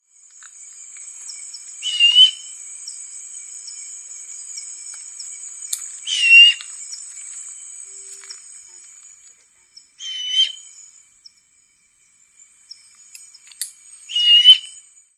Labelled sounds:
Brown Fish Owl (Ketupa zeylonensis)
- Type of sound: alarm call, begging call
- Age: juvenile
- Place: Dong Nai, Tân Phú, Đồng Nai, Vietnam
- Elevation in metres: 120
- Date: 2020-01-25 00:00